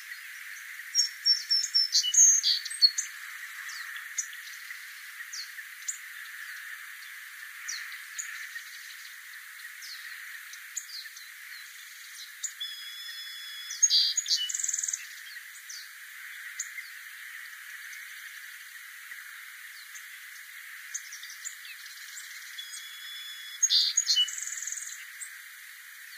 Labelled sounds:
Song Sparrow (Melospiza melodia)
- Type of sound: song
- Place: Yuma East Wetlands, Yuma, Arizona, United States
- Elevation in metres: 40
- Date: 2020-04-06 06:30